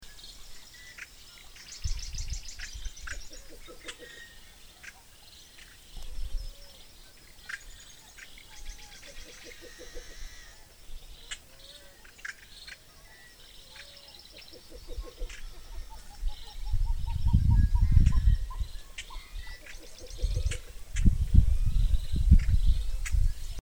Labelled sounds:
Least Bittern (Ixobrychus exilis)
- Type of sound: song
- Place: Eldred (near Fingal), Cass County, North Dakota, United States
- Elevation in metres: 340
- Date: 2021-06-22 15:00
- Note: recorded while canoeing in a large cattail marsh